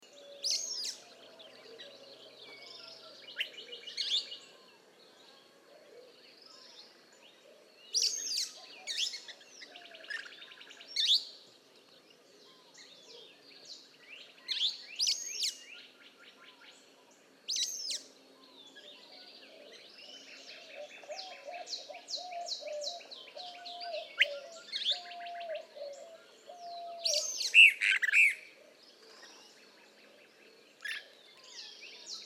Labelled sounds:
Sulphur-bellied Flycatcher (Myiodynastes luteiventris)
- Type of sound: call, interaction calls
- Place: Arroyo Uvalama, Álamos, Sonora, Mexico
- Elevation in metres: 400
- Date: 2019-07-27 05:45